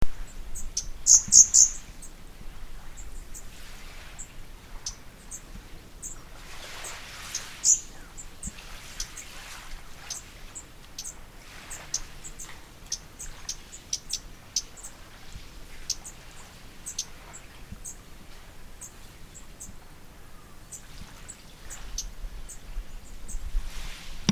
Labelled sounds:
Scarlet-backed Flowerpecker (Dicaeum cruentatum)
- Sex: male
- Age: adult
- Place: Palaw (near Kyaukkayan), Myeik, Tanintharyi Region, Myanmar
- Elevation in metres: 60
- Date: 2019-02-10 10:00